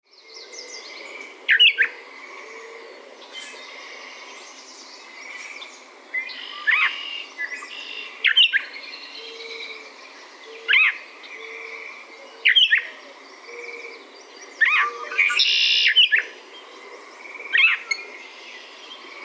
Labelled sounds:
Grey Catbird (Dumetella carolinensis)
- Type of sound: flight call, song
- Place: Centre d'interprétation du Ruisseau McFee, Venise-en-Québec, Le Haut-Richelieu, Québec, Canada
- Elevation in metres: 40
- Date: 2017-05-27 20:05
- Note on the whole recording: Habitat: swamp, shrubland, young deciduous forest